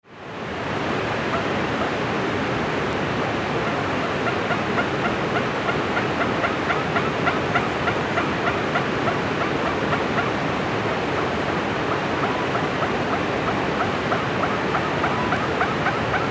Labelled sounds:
Bearded Guan (Penelope barbata)
- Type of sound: call, calls
- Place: Zamora-Chinchipe: Quebrada Calderón, upper Río Isimanchi, Cordillera Las Lagunillas, Ecuador
- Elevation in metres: 3000
- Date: 1996-02-17 6:40